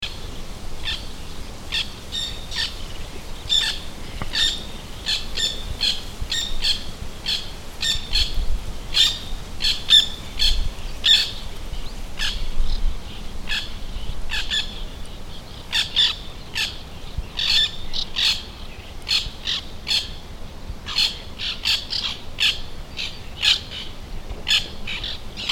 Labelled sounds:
White-winged Tern (Chlidonias leucopterus)
- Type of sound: flight call
- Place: Fujin Hei Yupao National Wetlands Park, Heilongjiang, China
- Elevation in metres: 60
- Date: 2012-07-03 15:00
- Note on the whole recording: A common species at this location, breeding in several colonies